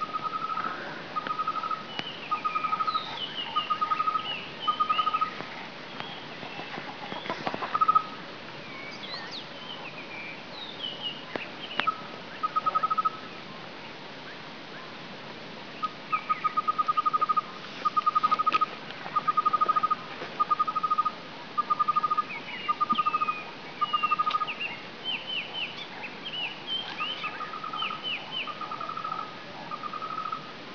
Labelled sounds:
Green Tinkerbird (Pogoniulus simplex)
- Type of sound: call